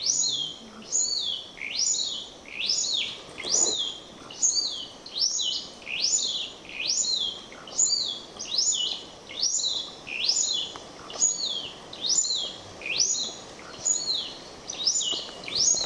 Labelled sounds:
Yellow-bellied Flyrobin (Cryptomicroeca flaviventris)
- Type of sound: song